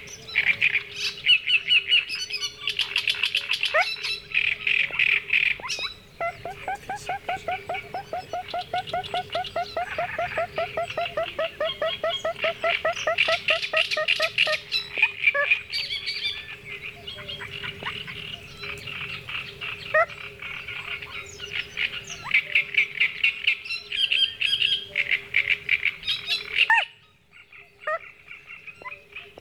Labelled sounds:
Little Crake (Zapornia parva)